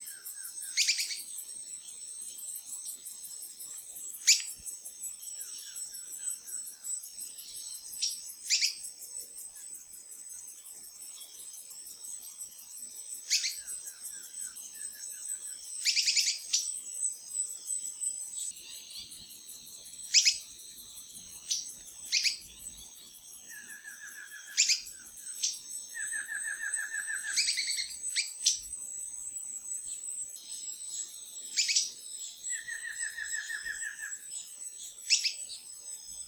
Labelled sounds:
White-throated Spadebill (Platyrinchus mystaceus)
- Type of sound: call
- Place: Campo Mourão, Parana, Brazil
- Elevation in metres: 650
- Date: 2014-03-16 17:30